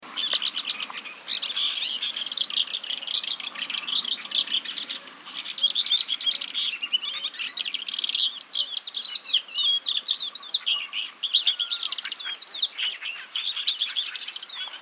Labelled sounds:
Paddyfield Warbler (Acrocephalus agricola)
- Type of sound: song
- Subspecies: agricola
- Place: Elsen Tasarkhai wetland, Tariat, Arkhangai, Mongolia
- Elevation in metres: 2100
- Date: 2017-06-02 06:51